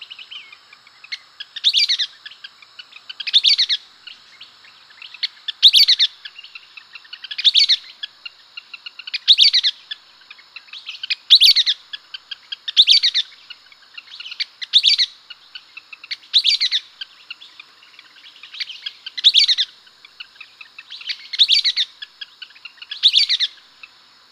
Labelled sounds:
Western Kingbird (Tyrannus verticalis)
- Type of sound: dawn song